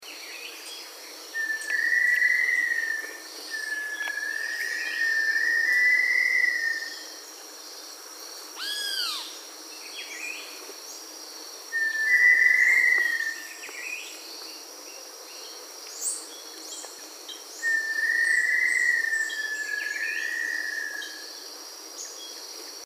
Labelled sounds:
Little Tinamou (Crypturellus soui)
- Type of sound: duet, song
- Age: adult
- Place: Ribeirão Taquaruçu Grande, Palmas, Tocantins, Brazil
- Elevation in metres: 550
- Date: 2020-12-06 10:00